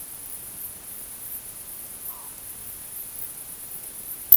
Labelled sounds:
Eurasian Bittern (Botaurus stellaris)
- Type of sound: nocturnal flight call
- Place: Besançon, Doubs, Bourgogne-Franche-Comté, France
- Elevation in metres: 300
- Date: 2020-09-17 23:00
- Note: Butor étoilé ?